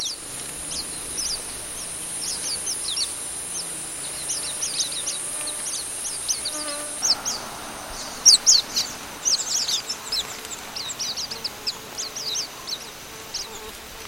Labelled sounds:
Hume's White-eye (Zosterops auriventer)
- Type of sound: call
- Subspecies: tahanensis
- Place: Fraser's Hill, Pahang, Malaysia
- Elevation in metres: 1200
- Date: 2013-09-12 10:30
- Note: Several birds feeding in a bottle brush tree